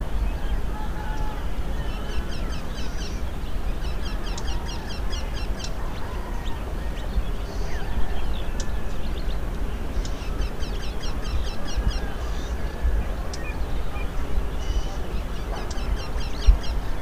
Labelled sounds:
Eurasian Wryneck (Jynx torquilla)
- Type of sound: call
- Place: North Keraniganj, Dhaka District, Dhaka Division, Bangladesh
- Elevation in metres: 0
- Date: 2018-12-28 07:30